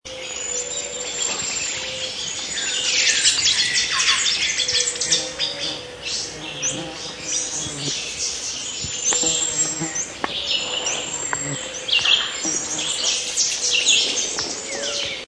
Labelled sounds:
Palm Tanager (Thraupis palmarum)
- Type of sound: song
- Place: Reserva Biológica de Saltinho, Tamandaré, Pernambuco, Brazil
- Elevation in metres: 140
- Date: 2006-02-18 09:30